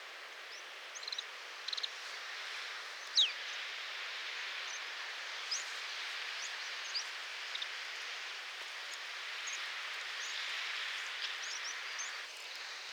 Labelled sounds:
Lapland Longspur (Calcarius lapponicus)
- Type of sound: flight call
- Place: Île-de-Sein, Finistère, Bretagne, France
- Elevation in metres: 0
- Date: 2021-09-20 08:00